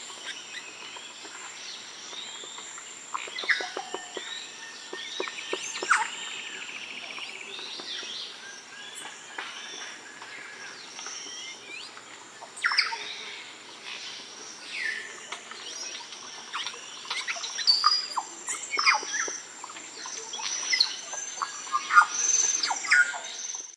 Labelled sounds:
Band-tailed Oropendola (Cacicus latirostris)
- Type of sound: call